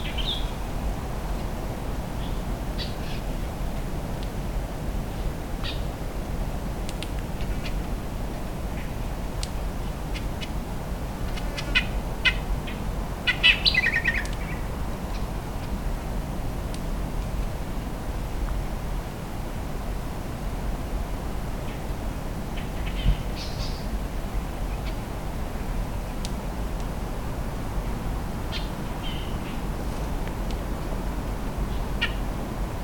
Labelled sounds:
Nauru Reed Warbler (Acrocephalus rehsei)